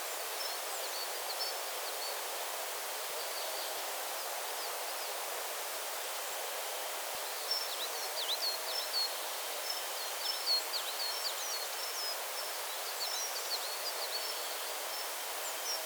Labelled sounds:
Coal Tit (Periparus ater)
- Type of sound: call, song
- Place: Baikal Ringing Station, Tankhoy, Irkutsk, Russian Federation
- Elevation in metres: 440
- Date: 2018-05-15 08:21